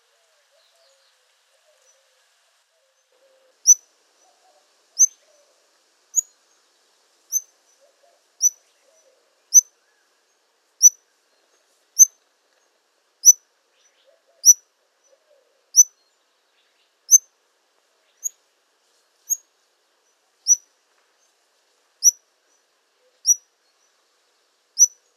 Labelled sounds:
Blue-throated Mountaingem (Lampornis clemenciae)
- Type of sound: song